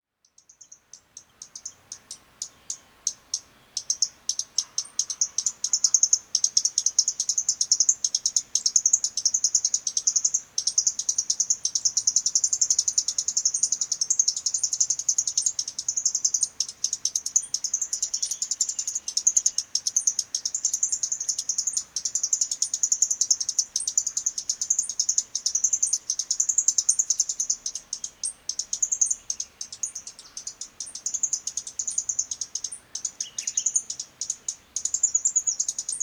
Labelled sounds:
Fire-breasted Flowerpecker (Dicaeum ignipectus)
- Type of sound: call
- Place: Lugu Lake, Ninglang, Yunnan, China
- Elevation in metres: 2900
- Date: 2021-07-15 08:04